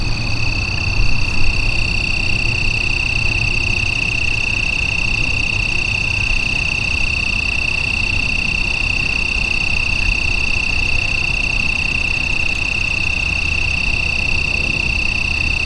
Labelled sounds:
Black-horned tree cricket (Oecanthus nigricornis)
- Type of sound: calling song
- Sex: male
- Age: adult
- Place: Croton Point Park, Croton-on-Hudson, Westchester County, New York, United States
- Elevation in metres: 30
- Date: 2023-09-22 20:55
- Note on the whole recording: Very low and slow due to cold temperature. Sounds much like warmer O. latipennis, but notably faster and higher-pitched than that species at the same temperature